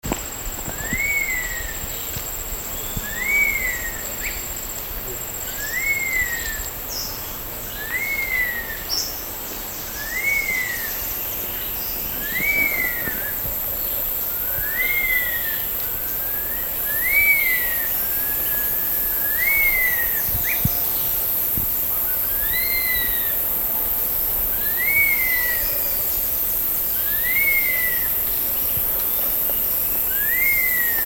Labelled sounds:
Ochraceous Attila (Attila torridus)
- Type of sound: call
- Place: Rio Canande Reserve, Esmeraldas, Ecuador
- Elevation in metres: 1300
- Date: 2008-12-26 07:00